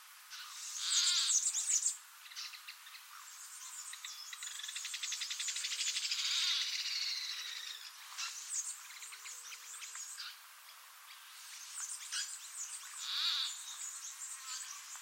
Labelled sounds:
Peruvian Plantcutter (Phytotoma raimondii)
- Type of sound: call
- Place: Bosques del Pómac, Ferreñafe, Lambayeque, Peru
- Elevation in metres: 70
- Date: 2015-07-06 15:00